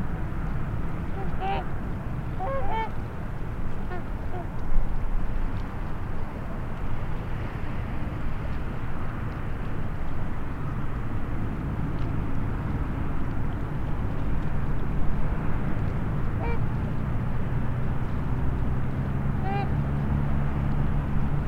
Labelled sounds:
Trumpeter Swan (Cygnus buccinator)
- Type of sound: call